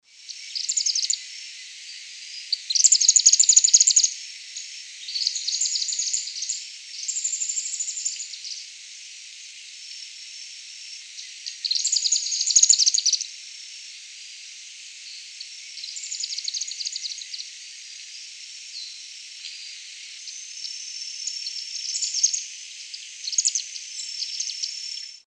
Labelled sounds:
Sick's Swift (Chaetura meridionalis)
- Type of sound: song
- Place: Salerno, Itapua, Paraguay
- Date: 2001-10-23